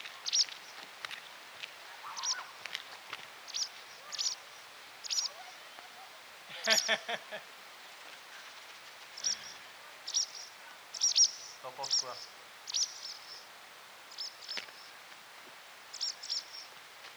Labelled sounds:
Barn Swallow (Hirundo rustica)
- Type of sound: flight call
- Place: Ouessant, Finistère, Bretagne, France
- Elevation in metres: 30
- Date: 2020-08-17 07:00